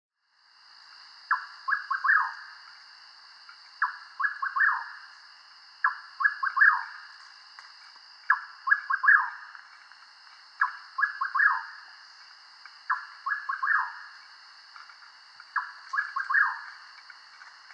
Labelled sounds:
Rufous Nightjar (Antrostomus rufus)
- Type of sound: song
- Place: Calilegua NP, Jujuy, Argentina
- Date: 2013-10-21 06:00